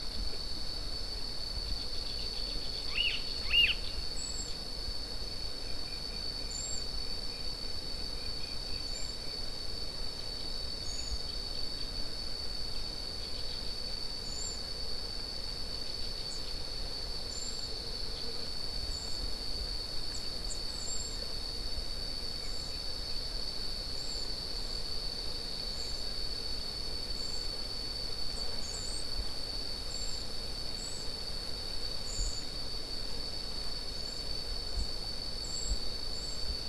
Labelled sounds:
Dark-capped Bulbul (Pycnonotus tricolor)
- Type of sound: song
- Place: Chembe Bird Sanctuary, near Kalulushi, Copperbelt, Zambia
- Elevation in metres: 1200
- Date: 2013-11-01 13:00